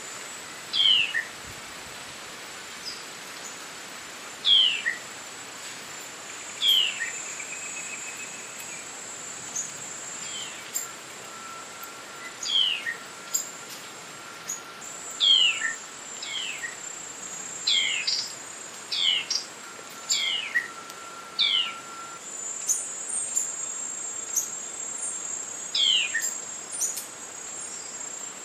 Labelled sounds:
Moustached Wren (Pheugopedius genibarbis)
- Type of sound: call, song
- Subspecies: genibarbis
- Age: adult
- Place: Reserva Biológica de Pedra Talhada, Quebrangulo, Alagoas, Brazil
- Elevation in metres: 600
- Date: 2022-01-10 11:43